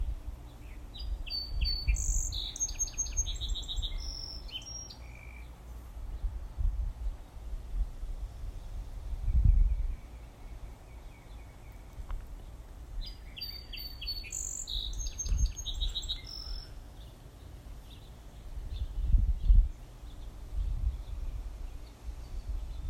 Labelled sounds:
Song Sparrow (Melospiza melodia)
- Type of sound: song
- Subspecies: atlantica
- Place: Long Beach Island, New Jersey, United States
- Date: 2018-06-16 14:30
- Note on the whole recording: A few cuts pasted together. A few song types from one male